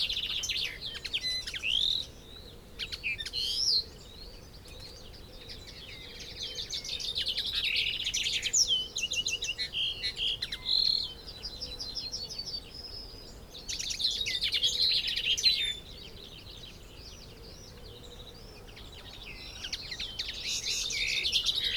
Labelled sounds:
Common Chaffinch (Fringilla coelebs)
- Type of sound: song